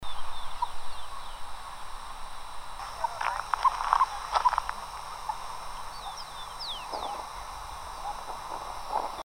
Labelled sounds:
Grey-breasted Seedsnipe (Thinocorus orbignyianus)
- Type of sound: call
- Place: Lago Horcones, Argentina
- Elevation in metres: 2800
- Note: Recording taken off video